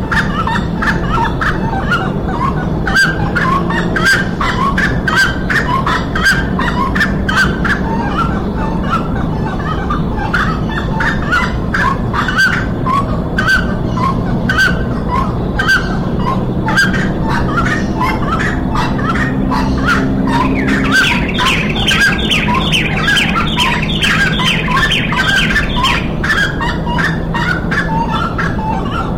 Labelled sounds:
Grey-cowled Wood Rail (Aramides cajaneus)
- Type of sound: song